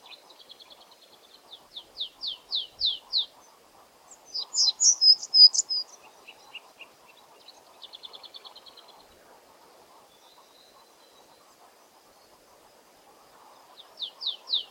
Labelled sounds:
Semicollared Flycatcher (Ficedula semitorquata)
- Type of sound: song